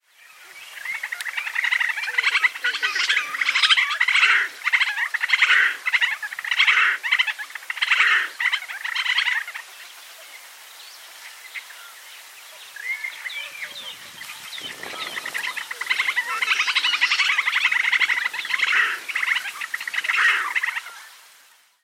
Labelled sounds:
Black Crake (Zapornia flavirostra)
- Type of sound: call
- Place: Ngciyo Pans, Eastern Cape, South Africa
- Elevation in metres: 10
- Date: 2016-10-17 08:10
- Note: Birds calling from within the reeds